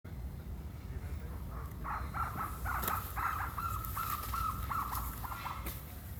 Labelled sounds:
Jungle Owlet (Glaucidium radiatum)
- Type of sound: call
- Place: Lucknow, Lucknow, Uttar Pradesh, India
- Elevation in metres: 120
- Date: 2018-02-19 21:29